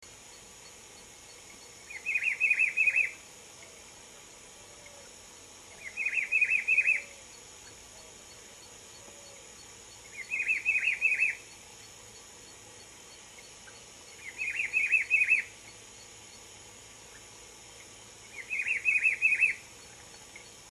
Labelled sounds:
Rufous-browed Peppershrike (Cyclarhis gujanensis)
- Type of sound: song
- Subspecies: ochrocephala
- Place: 'Salus S.A.', near Minas, Lavall, Uruguay
- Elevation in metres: 00
- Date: 2006-08-25 17:10